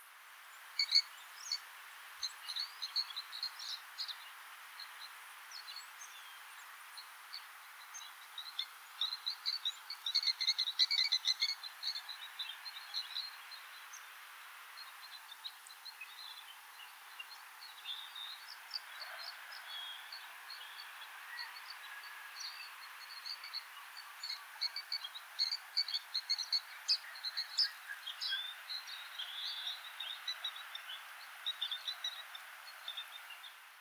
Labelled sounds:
Quailfinch (Ortygospiza atricollis)
- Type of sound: call
- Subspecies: atricollis
- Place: Diembéring (fields SW), Oussouye, Casamance, Senegal
- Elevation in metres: 5
- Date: 2017-03-05 08:30
- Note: Small group (5-10 birds) flying around in dry rice fields